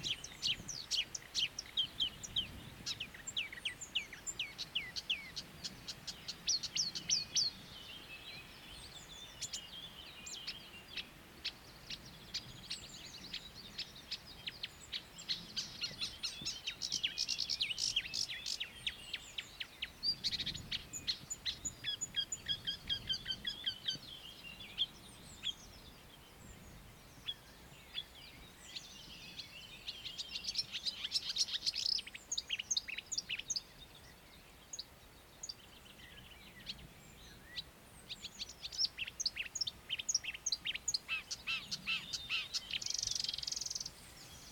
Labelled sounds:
Marsh Warbler (Acrocephalus palustris)
- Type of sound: song